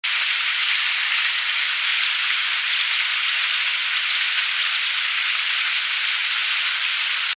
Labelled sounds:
Maroon-belted Chat-Tyrant (Ochthoeca thoracica)
- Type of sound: song
- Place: Paty Trail, Carpish Mountains, Huanuco, Peru
- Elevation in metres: 2360
- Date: 2012-06-09 08:00